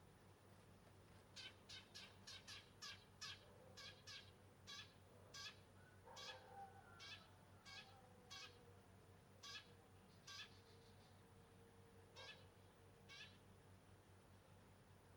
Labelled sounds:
Eurasian Tree Sparrow (Passer montanus)
- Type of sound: call
- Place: Villelongue-de-la-Salanque, Pyrénées-Orientales, Occitanie, France
- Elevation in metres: 10
- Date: 2018-11-02 07:00
- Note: filtre passe haut : 900k habitat : ville, quartier résidentiel